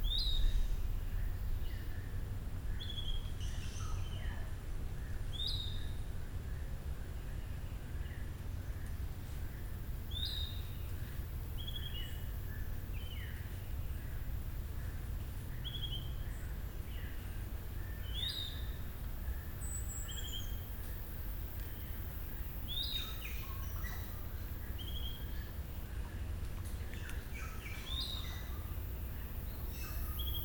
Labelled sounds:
Piratic Flycatcher (Legatus leucophaius)
- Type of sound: song